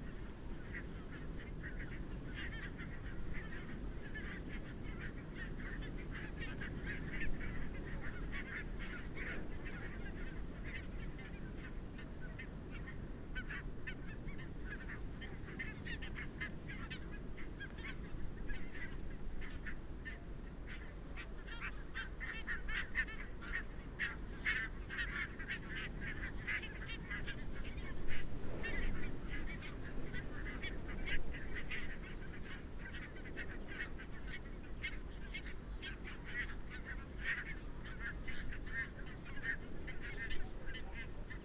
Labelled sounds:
Barnacle Goose (Branta leucopsis)